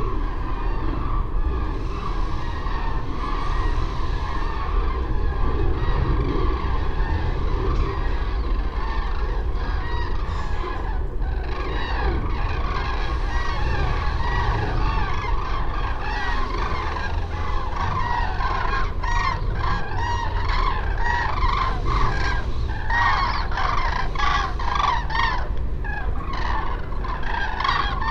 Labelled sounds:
Common Crane (Grus grus)